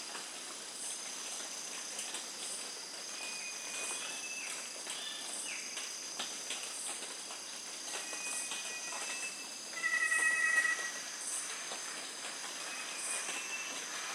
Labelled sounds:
Banded Yellow Robin (Gennaeodryas placens)